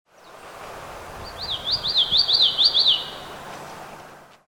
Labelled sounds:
Bahama Yellowthroat (Geothlypis rostrata)
- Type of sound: song
- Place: Bahamas Abaco Island, Bahamas
- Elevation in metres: 0
- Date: 2008-04-26 11:00